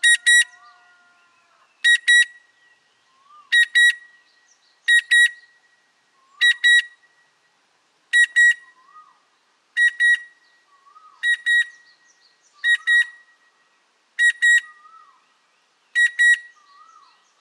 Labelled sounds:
Chestnut-winged Cuckoo (Clamator coromandus)